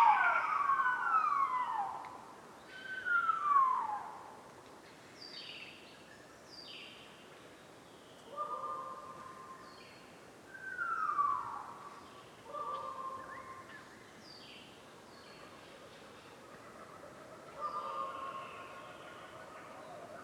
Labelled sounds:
Satin Bowerbird (Ptilonorhynchus violaceus)
- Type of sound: call